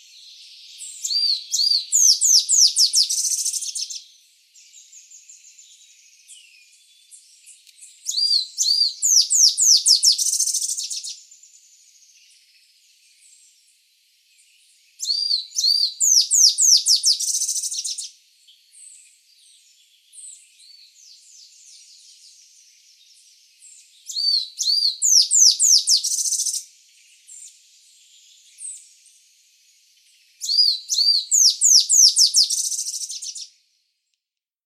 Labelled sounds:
Choco Brushfinch (Atlapetes crassus)
- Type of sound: song